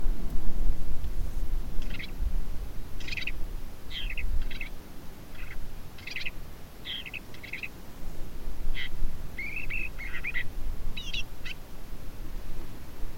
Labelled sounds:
Woodchat Shrike (Lanius senator)
- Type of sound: song
- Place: Ribera d'Ebre (near les Tres Cales), Tarragona, Catalonia, Spain
- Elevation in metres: 300
- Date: 2021-05-28 10:30